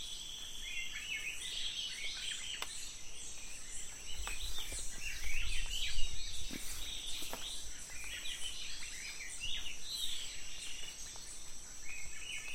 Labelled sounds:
Swainson's Thrush (Catharus ustulatus)